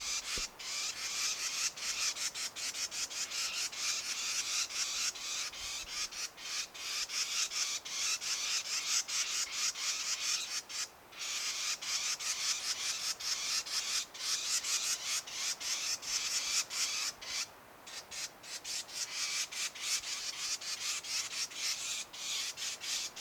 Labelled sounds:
Carolina Wren (Thryothorus ludovicianus)
- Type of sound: alarm call
- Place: 17th Street Avalon, Cape May County, New Jersey, United States
- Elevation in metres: 0
- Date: 2017-01-18 16:59
- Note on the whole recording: Recording amplified. Two birds, possibly a pair?